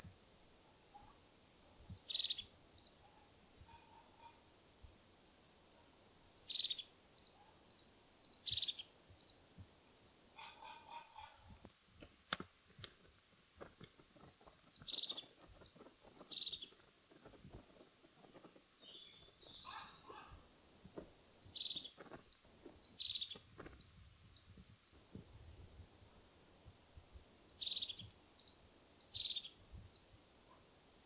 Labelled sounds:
European Crested Tit (Lophophanes cristatus)
- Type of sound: song
- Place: Tjele, Viborg Municipality, Central Denmark Region, Denmark
- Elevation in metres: 40
- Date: 2021-04-03 11:37